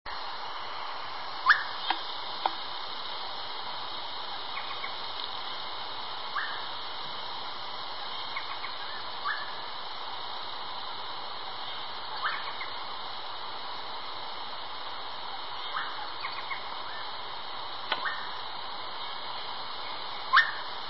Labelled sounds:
Barred Forest Falcon (Micrastur ruficollis)
- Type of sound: song
- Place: Araucarias National Park, Passos Maia, Santa Catarina, Brazil
- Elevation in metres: 800
- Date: 2006-04-05 19:15